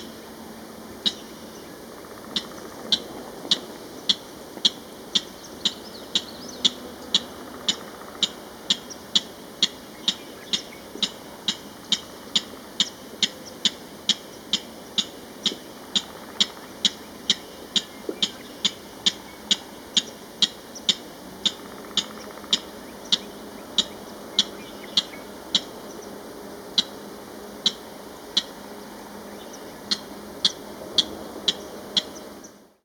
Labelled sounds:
King Rail (Rallus elegans)